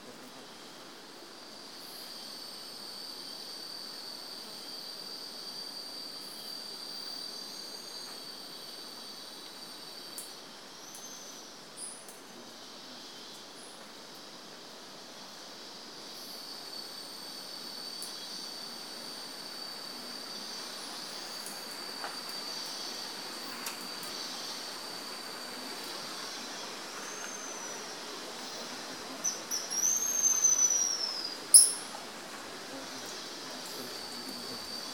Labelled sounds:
Red-capped Manakin (Ceratopipra mentalis)
- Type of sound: song